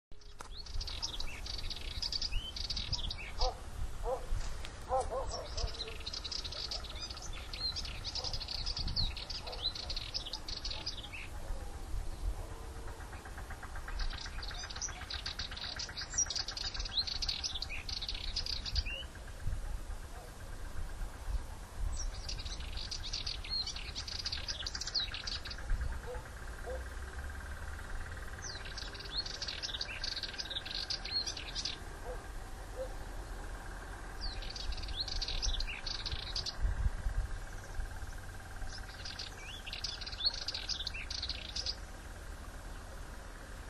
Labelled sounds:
Sardinian Warbler (Curruca melanocephala)
- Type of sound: song
- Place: Alatri, Provincia di Frosinone, Lazio, Italy
- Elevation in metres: 600
- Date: 2018-04-02 10:30